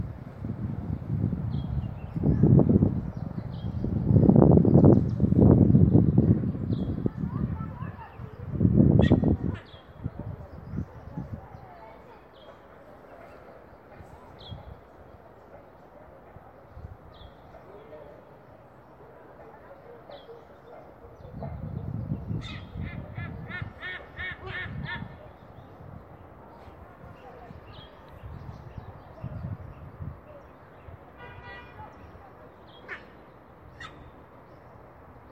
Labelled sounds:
Silvery-cheeked Hornbill (Bycanistes brevis)
- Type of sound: call, song
- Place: Nairobi, Nairobi County, Kenya
- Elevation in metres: 1800
- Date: 2017-05-27 15:29
- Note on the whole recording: Human voices in the background. 3 hornbills on the canopy of a tree calling out to each other. They later flew away